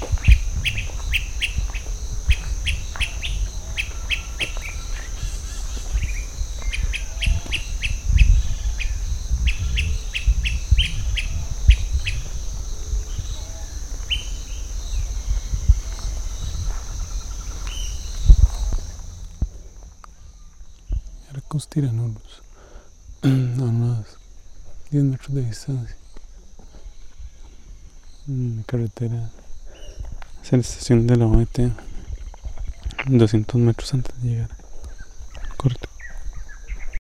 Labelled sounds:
Brown-crested Flycatcher (Myiarchus tyrannulus)
- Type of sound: call